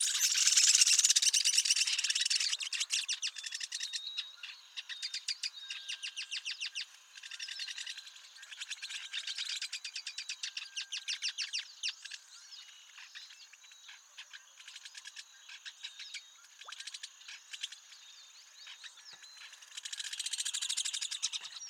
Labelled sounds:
White-throated Towhee (Melozone albicollis)
- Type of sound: call
- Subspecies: albicollis
- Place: San Lorenzo Cacaotepec, San Lorenzo Cacaotepec, Oaxaca, Mexico
- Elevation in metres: 1600
- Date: 2021-06-20 07:30